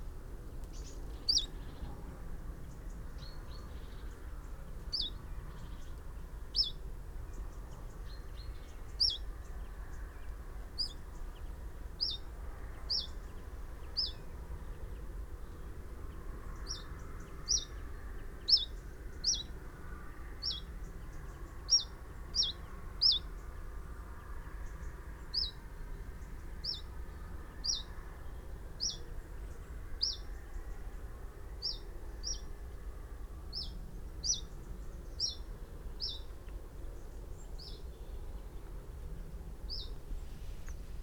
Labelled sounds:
Common Chiffchaff (Phylloscopus collybita)
- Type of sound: call